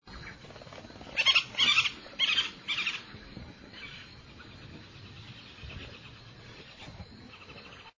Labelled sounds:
Yellow-tufted Woodpecker (Melanerpes cruentatus)
- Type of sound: call
- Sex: female, male
- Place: Santa Cruz, Hotel Fauna y Flora, Buena Vista, Santa Cruz, Bolivia
- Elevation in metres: 380
- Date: 1998-10-09 06:30
- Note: Calls of one woodpecker of unknown sex. Flew away from me, possibly alarmed